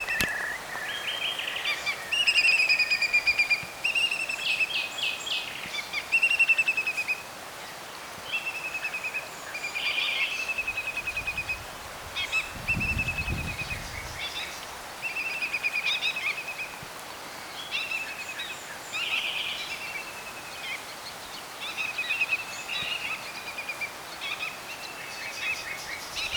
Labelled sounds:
Eurasian Whimbrel (Numenius phaeopus)
- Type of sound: flight call
- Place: Vila Nova de Cacela (near Tavira), Vila Real de Santo António, Faro, Portugal
- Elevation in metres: 0
- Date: 2019-05-04 19:53